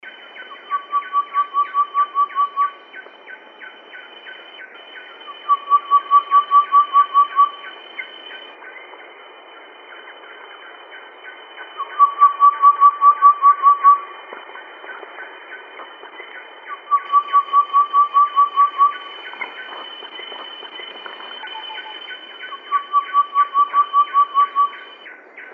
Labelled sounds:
Black-throated Babbler (Stachyris nigricollis)
- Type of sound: song
- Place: Taman Negara, Pahang, Malaysia
- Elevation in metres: 100
- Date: 2014-03-23 07:54